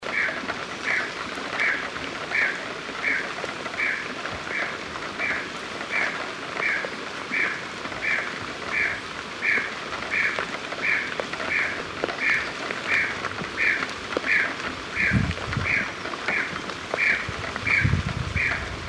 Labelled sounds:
Tawny-breasted Tinamou (Nothocercus julius)
- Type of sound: song
- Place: Loja: Cajanuma, Ecuador
- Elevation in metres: 2700
- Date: 1991-12-10 9:15